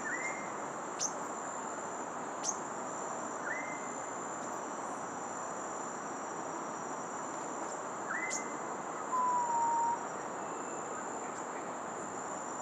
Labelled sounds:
Green Broadbill (Calyptomena viridis)
- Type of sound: call, very quiet calls
- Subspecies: siberu
- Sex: male
- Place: North Siberut, Kepulauan Mentawai, West Sumatra, Indonesia
- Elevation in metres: 50
- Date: 2019-08-24 08:09